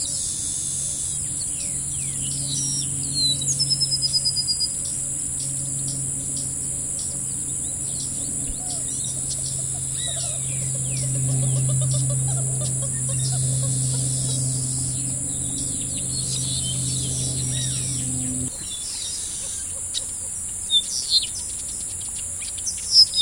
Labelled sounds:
Yellow-hooded Blackbird (Chrysomus icterocephalus)